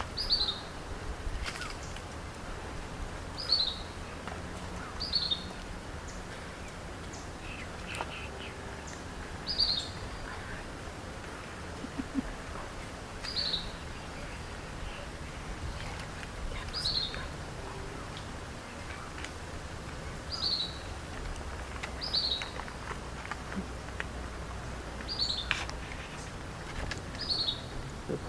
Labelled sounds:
Yellow-throated Euphonia (Euphonia hirundinacea)
- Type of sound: call
- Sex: male
- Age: adult
- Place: Finca La Paz, Cojutepeque, Cuscatlán Department, El Salvador
- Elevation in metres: 750
- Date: 2021-03-04 09:13